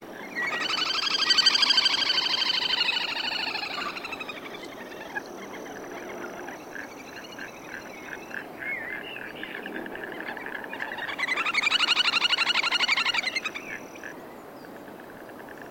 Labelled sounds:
Little Grebe (Tachybaptus ruficollis)
- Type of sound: song
- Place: Lac de Sidi Bourhaba, Morocco
- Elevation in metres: 10
- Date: 2012-04-24 06:30